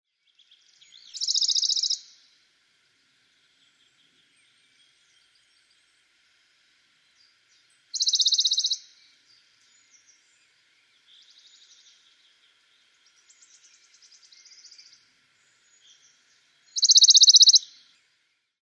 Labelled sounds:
Western Bonelli's Warbler (Phylloscopus bonelli)
- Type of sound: song
- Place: Seinsalm, Mittenwald, Upper Bavaria, Bavaria, Germany
- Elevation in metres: 900
- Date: 2013-05-02 06:43
- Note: Same individual asXC133199 .Western Bonelli's Warbler singing in top strata of a cluster of trees surrounded by meadows. Small river close by. Calm weather and overcast skies. Recording Equipment: Telinga Pro 7 Stereo Dat Mic, Sounddevices 702